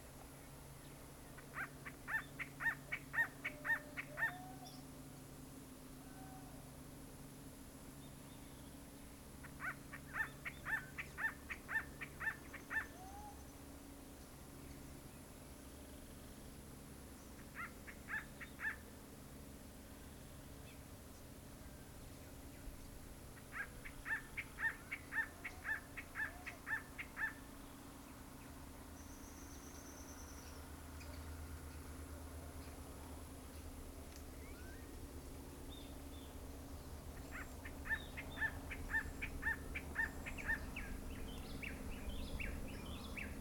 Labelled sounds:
Rio Branco Antbird (Cercomacra carbonaria)
- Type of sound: song